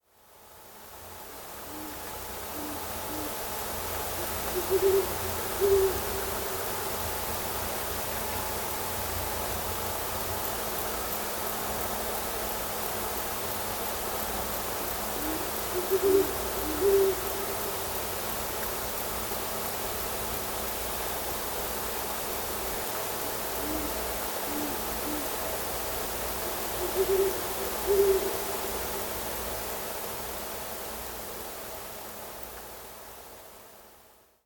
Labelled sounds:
Great Horned Owl (Bubo virginianus)
- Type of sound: call
- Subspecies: virginianus
- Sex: female, male
- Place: Skidaway Island, Chatham County, GA USA, United States
- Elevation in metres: 0
- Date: 2019-12-16 05:30
- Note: Dueting by a pair of Great Horned Owls during courtship. The male voice is a slightly lower frequency. The female is a significantly larger bird